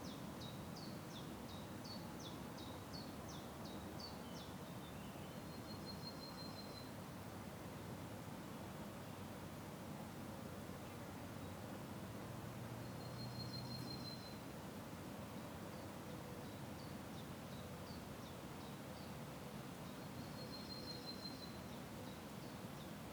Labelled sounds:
Yellowhammer (Emberiza citrinella)